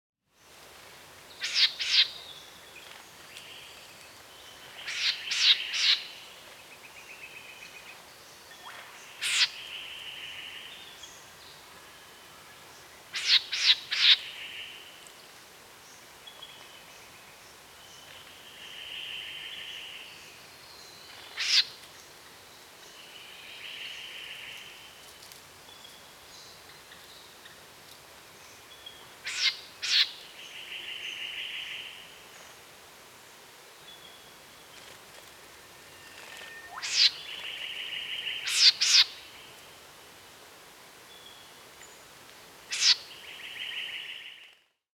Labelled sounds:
White-naped Honeyeater (Melithreptus lunatus)
- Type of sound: call
- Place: Werrikimbe National Park, Australia
- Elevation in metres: 1100
- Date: 2019-07-25 08:00
- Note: Scraping calls